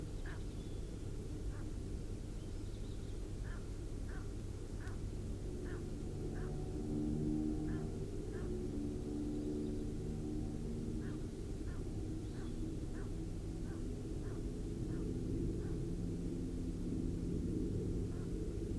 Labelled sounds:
Little Egret (Egretta garzetta)
- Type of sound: nocturnal flight call
- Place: Avignon, Vaucluse, Provence-Alpes-Côte d'Azur, France
- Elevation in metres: 20
- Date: 2020-04-14 04:34